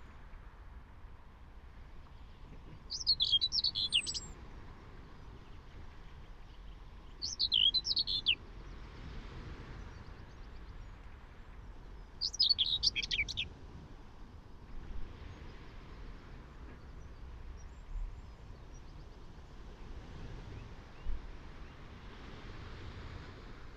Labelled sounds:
Common Whitethroat (Curruca communis)